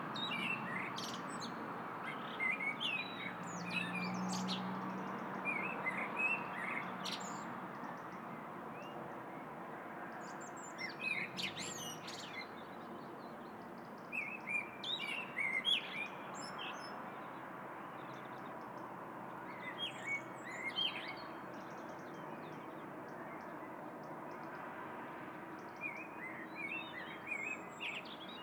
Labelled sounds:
Common Blackbird (Turdus merula)
- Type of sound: song